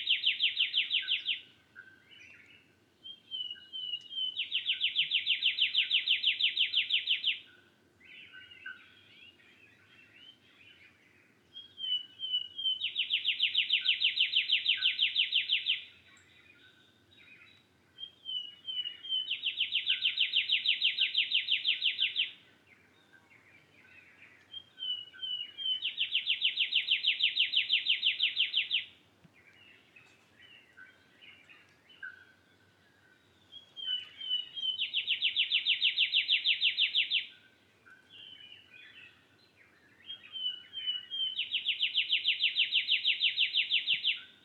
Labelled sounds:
Riverbank Warbler (Myiothlypis rivularis)
- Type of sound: song